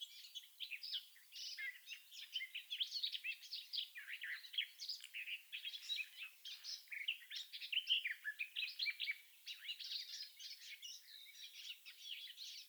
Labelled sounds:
Garden Warbler (Sylvia borin)
- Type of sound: song